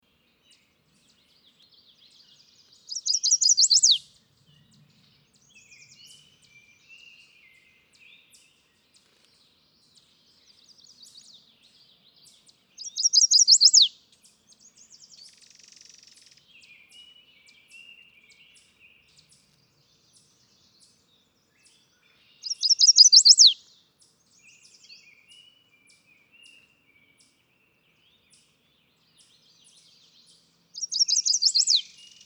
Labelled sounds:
Chestnut-sided Warbler (Setophaga pensylvanica)
- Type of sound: song
- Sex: male
- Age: adult
- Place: Lancy Brook Wetlands Brookline / Mason, Hillsborough County, New Hampshire, United States
- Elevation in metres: 110
- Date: 2020-05-25 09:30